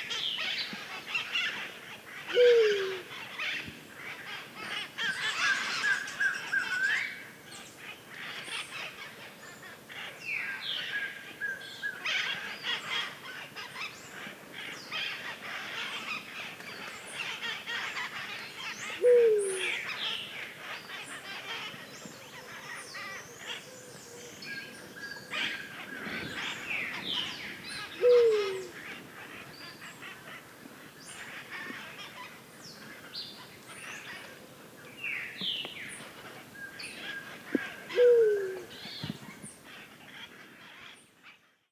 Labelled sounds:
Ochre-bellied Dove (Leptotila ochraceiventris)
- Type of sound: song